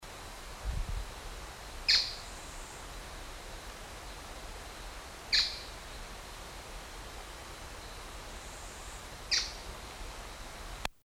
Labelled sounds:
Flammulated Treehunter (Thripadectes flammulatus)
- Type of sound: call
- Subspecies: flammulatus
- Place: Hacienda Las Cruces (Area La Ceja), Toche, Municipio Ibague, Tolima, Colombia
- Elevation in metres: 2500
- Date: 1998-06-20 17:57